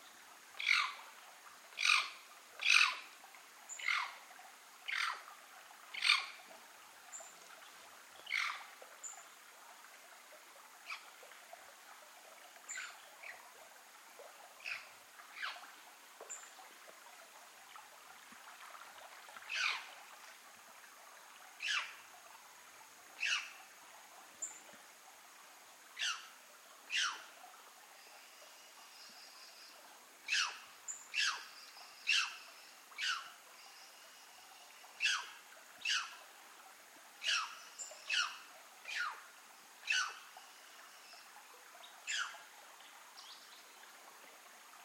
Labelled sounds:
Black-throated Magpie-Jay (Calocitta colliei)
- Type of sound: call